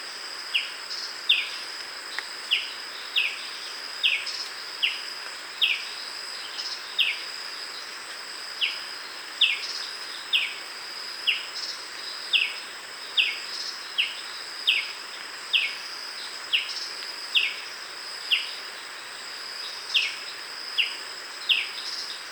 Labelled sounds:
Ruby-crowned Tanager (Tachyphonus coronatus)
- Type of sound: song